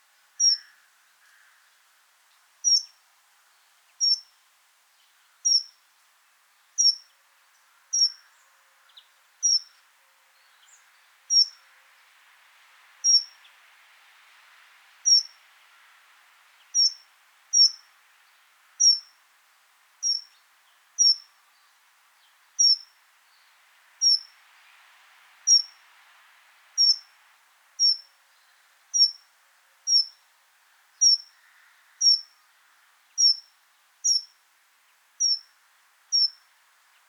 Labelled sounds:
Dunnock (Prunella modularis)
- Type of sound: call